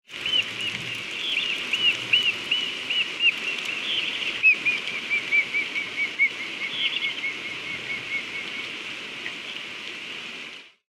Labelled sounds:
Solitary Eagle (Buteogallus solitarius)
- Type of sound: call
- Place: Santa Laura pass, Salta, Argentina
- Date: 2013-10-16 10:00